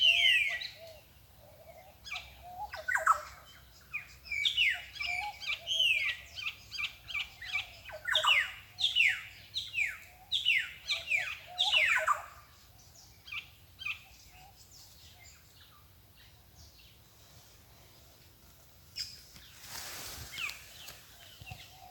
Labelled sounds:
Australasian Figbird (Sphecotheres vieilloti)
- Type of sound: song